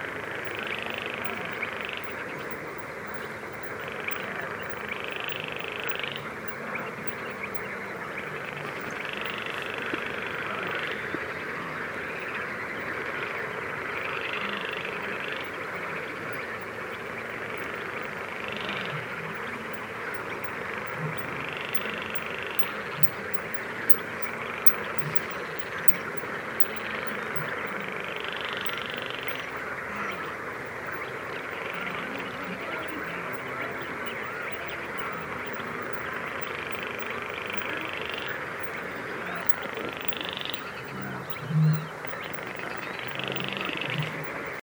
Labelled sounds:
Baillon's Crake (Zapornia pusilla)
- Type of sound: song